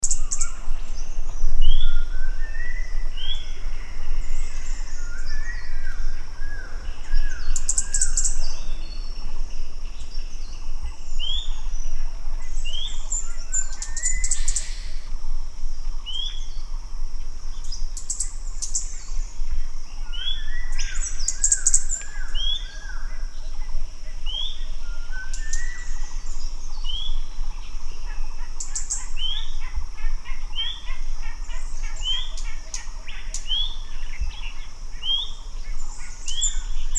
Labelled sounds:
Scarlet-backed Flowerpecker (Dicaeum cruentatum)
- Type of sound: call
- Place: Digboi Oilfields, Assam, India
- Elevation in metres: 240
- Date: 2011-04-09 07:40